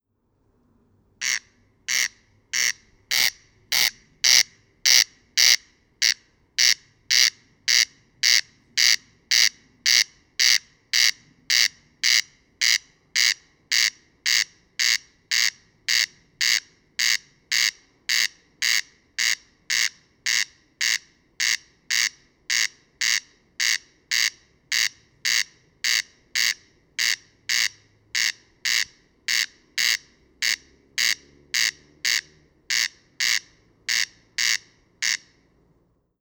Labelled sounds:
Corn Crake (Crex crex)
- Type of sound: song
- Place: Ängsbacka, Umeå Municipality, Västerbottens län, Sweden
- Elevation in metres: 0
- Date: 2019-07-14 22:00